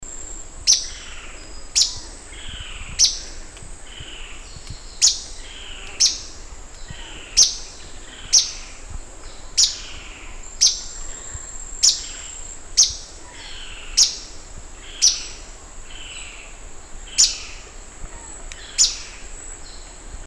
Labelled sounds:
Short-billed Leaftosser (Sclerurus rufigularis)
- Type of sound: call
- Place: Trairão, Para, Brazil
- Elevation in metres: 110
- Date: 2012-12-11 09:30